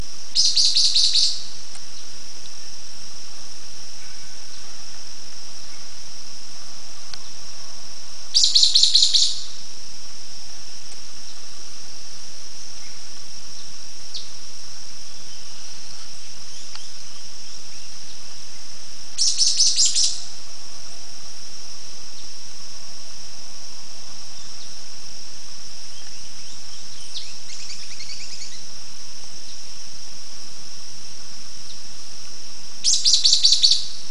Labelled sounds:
Black-billed Scythebill (Campylorhamphus falcularius)
- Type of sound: song
- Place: Salete, Santa Catarina, Brazil
- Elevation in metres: 550
- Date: 2011-03-27 09:35